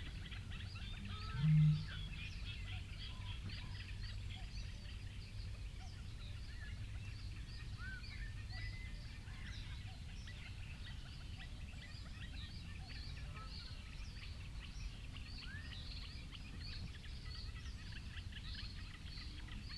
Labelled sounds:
Eurasian Bittern (Botaurus stellaris)
- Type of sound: song